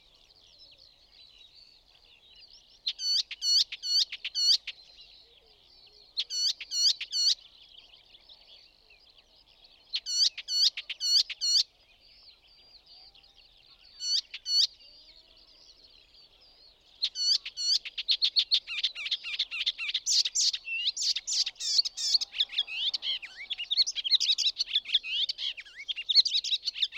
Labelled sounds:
Icterine Warbler (Hippolais icterina)
- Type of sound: song